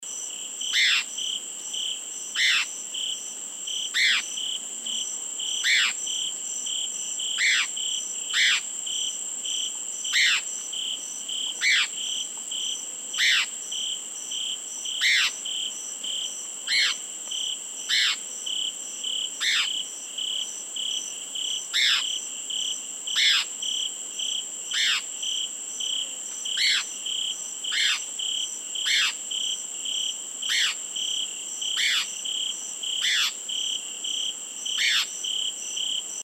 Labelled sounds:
Yellow-browed Antbird (Hypocnemis hypoxantha)
- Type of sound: call
- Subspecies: hypoxantha
- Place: Tierra Blanca, Loreto, Peru
- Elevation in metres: 150
- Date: 2008-05-14 10:39